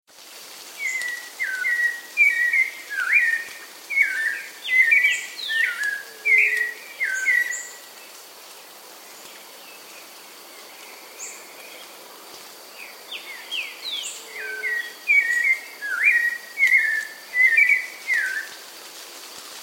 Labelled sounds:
White-necked Thrush (Turdus albicollis)
- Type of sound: call, song
- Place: Campo Mourao, Paraná., Brazil
- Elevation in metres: 600
- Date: 2012-10-12 07:30